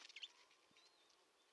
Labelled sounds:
Eurasian Tree Sparrow (Passer montanus)
- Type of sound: flight call
- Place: Matsalu National Park, Ridala Parish, Läänemaa, Estonia
- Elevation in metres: 0
- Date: 2020-07-09 08:30